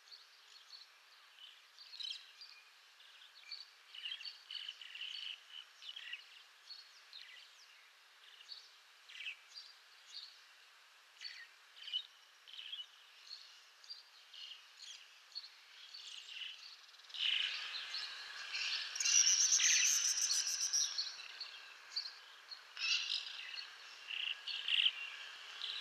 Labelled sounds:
Southern Martin (Progne elegans)
- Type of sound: call
- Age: adult
- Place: Reserva Paraba Frente Roja (Armonia), Departamento de Cochabamba, Bolivia
- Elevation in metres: 1500
- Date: 2021-11-22 06:31
- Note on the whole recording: at the nesting cliff, about 20 birds, mostly adult males with a few females; generally quiet, initially a little alarmed at my presence, then increasingly perched and quiet; mostly raspy calls, in flight and perched on the cliff; I have heard only a few, brief songs in flight of the sort that Progne subis gives more often, and missed most of those; many intervals shortened; some louder chortles after 2:12, 2:54, 5:46 with rasps (e.g., 5:56); interval shortened at 7:38 after I disturbed some, with a couple of clean, loud calls of different types; shortened at 7:45 for a few more burry calls